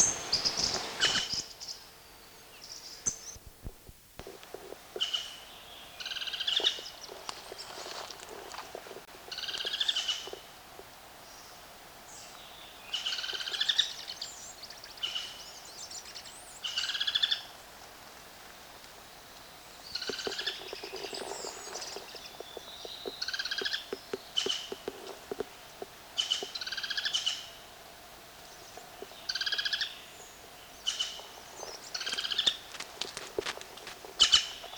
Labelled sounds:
White-tailed Jay (Cyanocorax mystacalis)
- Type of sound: call